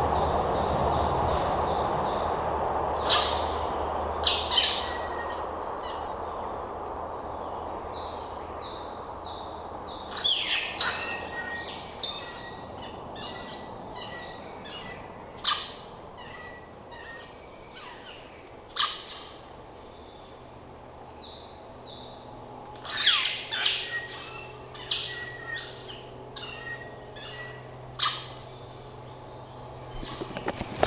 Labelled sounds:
Tooth-billed Bowerbird (Scenopoeetes dentirostris)